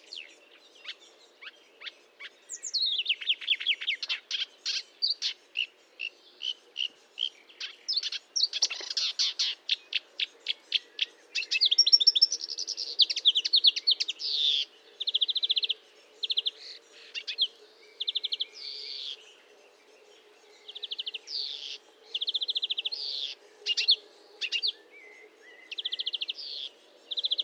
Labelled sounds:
Marsh Warbler (Acrocephalus palustris)
- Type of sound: song